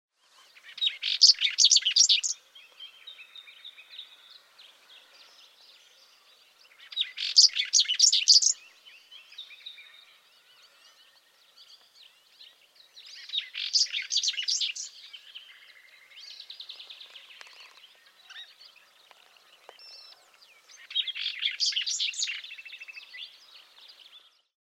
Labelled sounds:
Lark-like Bunting (Emberiza impetuani)
- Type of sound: song
- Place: Akkerendam NR, Calvinia, Northern Cape, South Africa
- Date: 2017-09-22 08:00